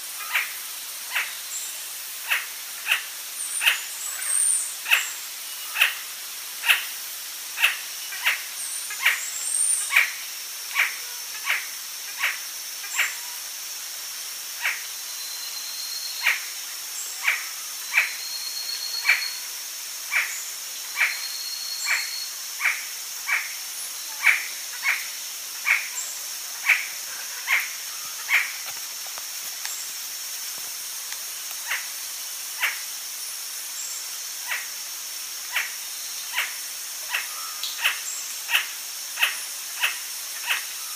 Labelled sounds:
Resplendent Quetzal (Pharomachrus mocinno)
- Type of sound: alarm call